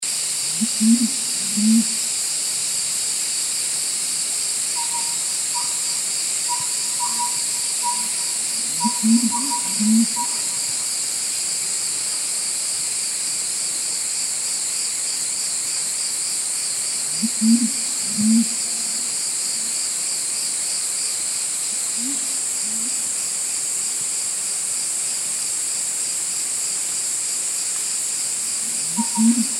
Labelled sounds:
Mountain Imperial Pigeon (Ducula badia)
- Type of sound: song
- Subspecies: badia
- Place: Bukit Fraser, border of Pahang and Selangor, Malaysia
- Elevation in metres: 1100
- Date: 2008-06-10 09:15